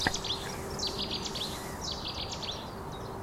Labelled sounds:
Cetti's Warbler (Cettia cetti)
- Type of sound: song
- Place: Beveren, East Flanders, Flanders, Belgium
- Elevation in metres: 0
- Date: 2014-03-30 14:00